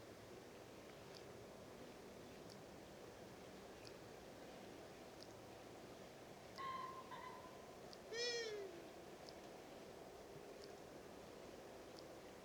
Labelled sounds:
Long-eared Owl (Asio otus)